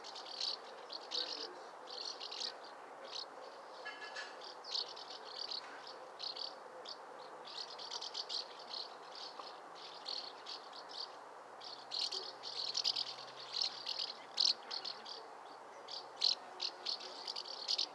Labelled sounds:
Common House Martin (Delichon urbicum)
- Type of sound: flight call